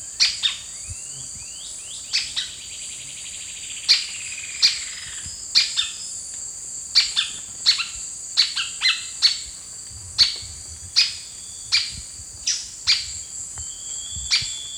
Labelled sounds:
Olive-backed Foliage-gleaner (Automolus infuscatus)
- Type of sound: call